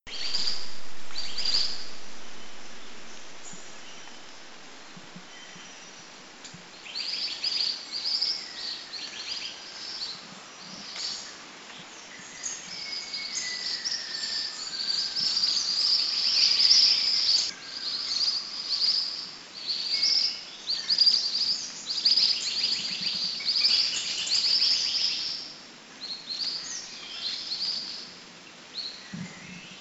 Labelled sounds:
Ashy Minivet (Pericrocotus divaricatus)
- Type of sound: call
- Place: Luzon; Laguna Province; Mt. Makiling Forest Reserve, Philippines
- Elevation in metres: 160
- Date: 2010-02-10 08:00
- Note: Calls from small flock